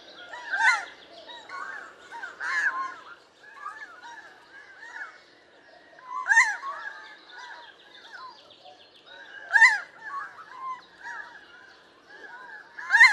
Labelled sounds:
Sinaloa Crow (Corvus sinaloae)
- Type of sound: call